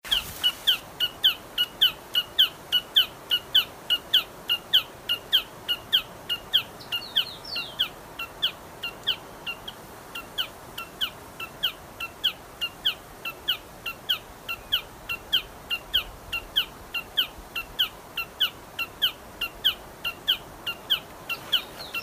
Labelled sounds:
Magellanic Tapaculo (Scytalopus magellanicus)
- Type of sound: song
- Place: Parque Nacional Chiloe, Chiloe, X Región, Chile
- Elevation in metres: 10
- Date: 2016-12-31 12:00
- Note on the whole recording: Along edge of trail through shrubby, chaparral-like habitat, about 15ft away. Amplified and 96hz high pass filter with Audacity